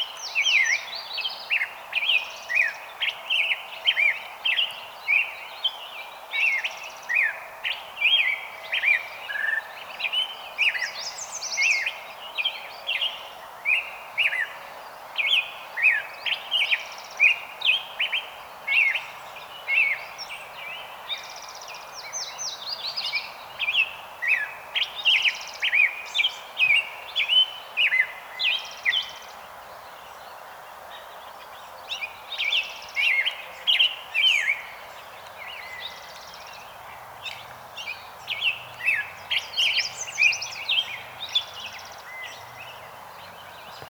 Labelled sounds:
Black-headed Grosbeak (Pheucticus melanocephalus)
- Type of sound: song